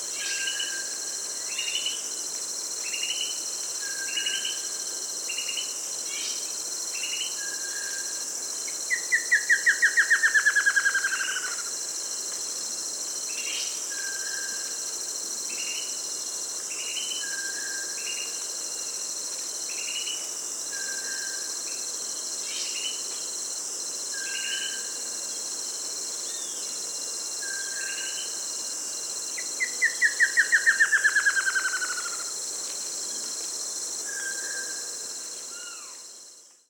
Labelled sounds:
Scarlet-rumped Trogon (Harpactes duvaucelii)
- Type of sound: song